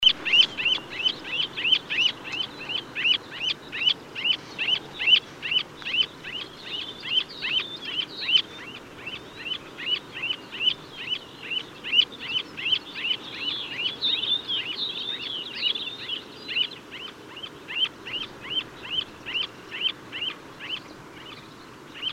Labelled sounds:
Semipalmated Plover (Charadrius semipalmatus)
- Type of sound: song
- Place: Barrow, North Slope, Alaska, United States
- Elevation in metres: 0
- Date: 2016-06-12 06:00